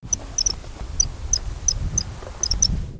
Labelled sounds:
Andean Tit-Spinetail (Leptasthenura andicola)
- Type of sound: song
- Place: Pico el Aguila, Mérida, Venezuela
- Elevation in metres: 2500
- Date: 2012-02-12 00:00